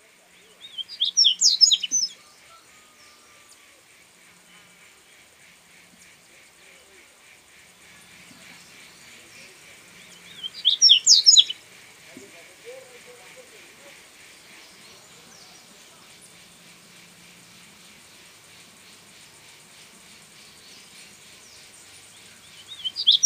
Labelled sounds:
Yellow-bellied Seedeater (Sporophila nigricollis)
- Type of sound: song